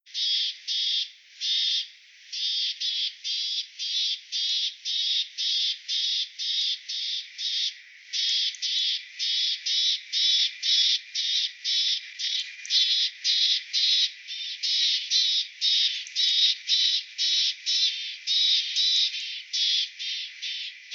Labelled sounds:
Willow Tit (Poecile montanus)
- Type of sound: call
- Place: Westbroek, De Bilt, Utrecht, Netherlands
- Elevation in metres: 0
- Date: 2014-12-30 13:55